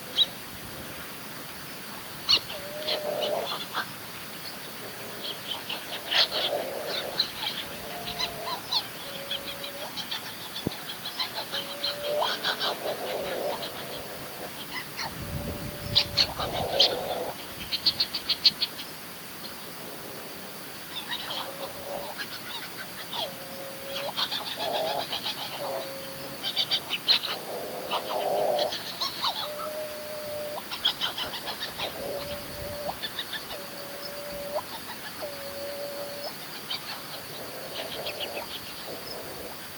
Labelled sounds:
Galapagos Petrel (Pterodroma phaeopygia)